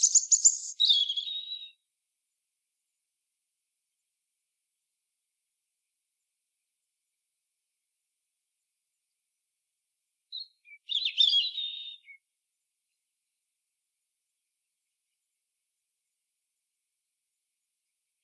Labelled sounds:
European Robin (Erithacus rubecula)
- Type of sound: song